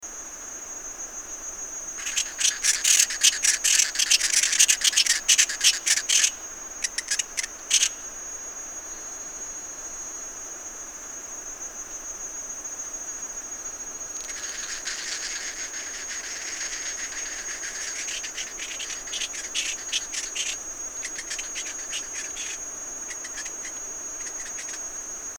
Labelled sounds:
White-headed Wren (Campylorhynchus albobrunneus)
- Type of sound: song
- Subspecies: harterti
- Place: RNA Las Tangaras, Choco, Colombia
- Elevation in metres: 1800
- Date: 2011-06-26 08:00
- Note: natural vocalization; song from a trio of birds part of a group of nine to ten individuals